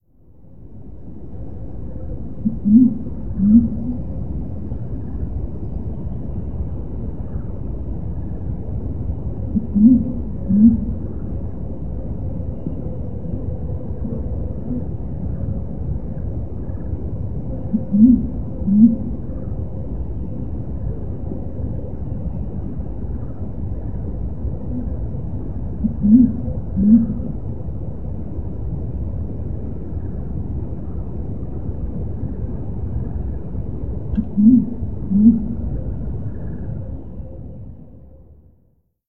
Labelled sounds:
Mountain Imperial Pigeon (Ducula badia)
- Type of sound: song
- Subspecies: badia
- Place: Gunung Trus Madi, Sabah, Malaysia
- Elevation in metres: 2050
- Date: 2016-07-10 08:57
- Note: Mobile phone recording. Slight low-pass filter applied. Caveat: May have used voice recording software on phone